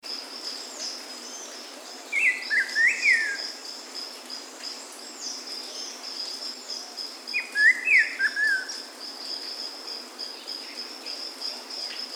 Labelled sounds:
Black-throated Grosbeak (Saltator fuliginosus)
- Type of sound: song
- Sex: male
- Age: adult
- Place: Reserva Biológica do Tinguá, Nova Iguaçu, RJ, Brazil
- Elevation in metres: 700
- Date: 2020-10-23 13:30